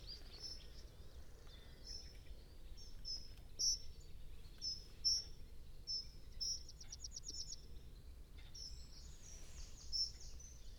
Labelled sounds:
Dunnock (Prunella modularis)
- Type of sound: call
- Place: Ryedale District (near West Heslerton), North Yorkshire, England, United Kingdom
- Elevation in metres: 170
- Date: 2017-08-02 07:26